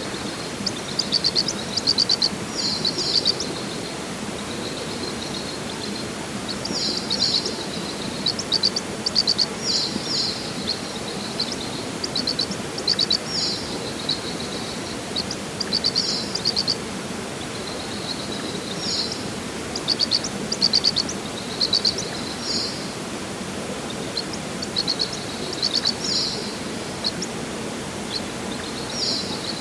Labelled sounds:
Scale-throated Earthcreeper (Upucerthia dumetaria)
- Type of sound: dawnsong